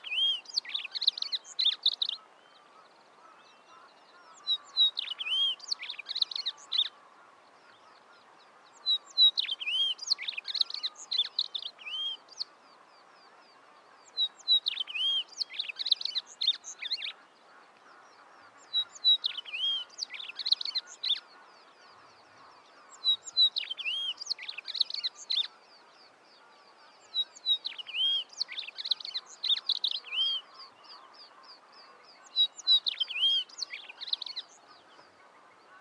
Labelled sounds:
White-throated Canary (Crithagra albogularis)
- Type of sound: dawn song